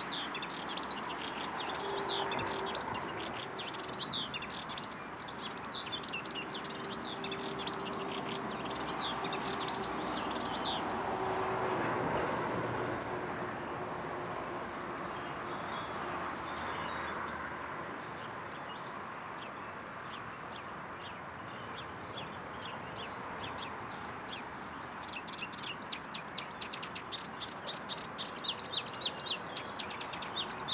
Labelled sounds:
Melodious Warbler (Hippolais polyglotta)
- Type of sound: song